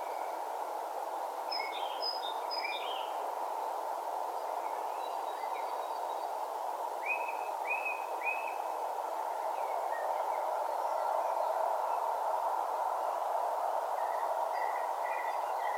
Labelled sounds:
Song Thrush (Turdus philomelos)
- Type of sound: song